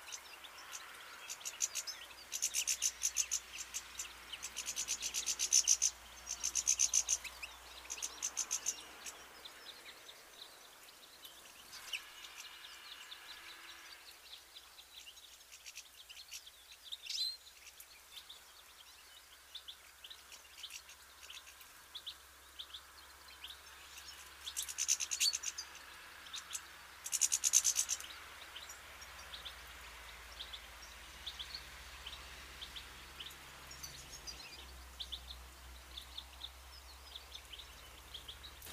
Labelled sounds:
European Goldfinch (Carduelis carduelis)